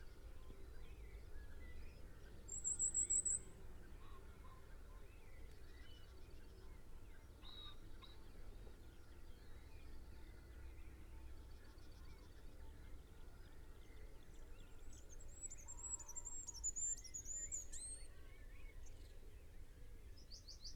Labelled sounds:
Goldcrest (Regulus regulus)
- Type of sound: song
- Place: Ryedale District (near Helperthorpe), North Yorkshire, England, United Kingdom
- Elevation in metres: 80
- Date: 2015-04-06 05:50